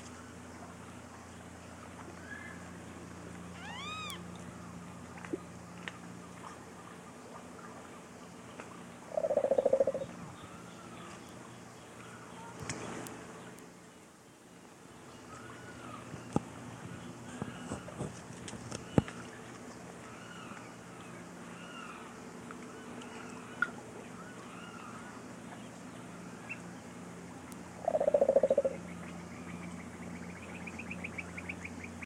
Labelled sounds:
Stripe-backed Bittern (Ixobrychus involucris)
- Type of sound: call